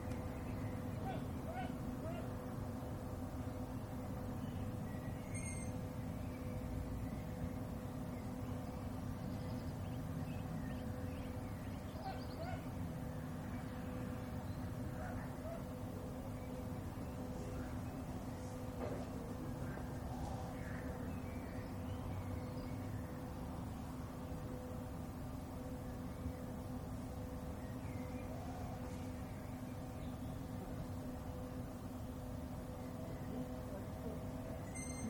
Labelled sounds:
Long-eared Owl (Asio otus)